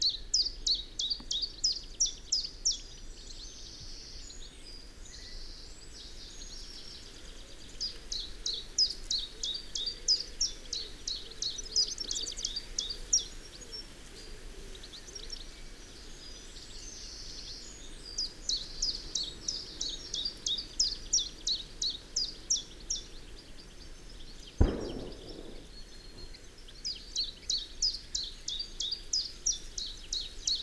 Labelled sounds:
Common Chiffchaff (Phylloscopus collybita)
- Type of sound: song
- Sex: male
- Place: Ryedale District (near Helperthorpe), North Yorkshire, England, United Kingdom
- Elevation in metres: 80
- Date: 2013-05-27 06:57
- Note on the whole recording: Whitethroat song and call ... not filtered ... parabolic ... windy ... bird scarer